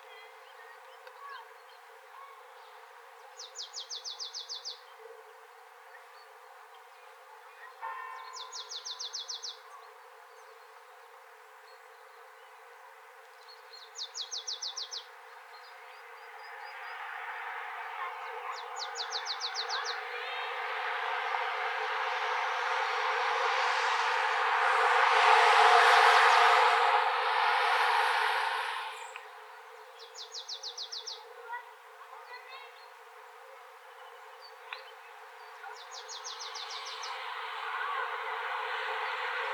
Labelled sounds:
Marsh Tit (Poecile palustris)
- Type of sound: song